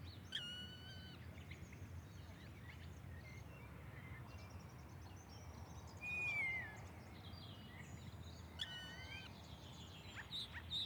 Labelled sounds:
Common Starling (Sturnus vulgaris)
- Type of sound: song